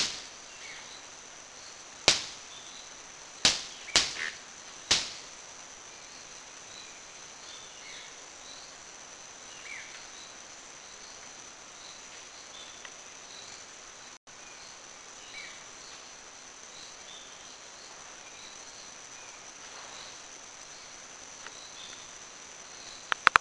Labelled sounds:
Golden-collared Manakin (Manacus vitellinus)
- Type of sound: call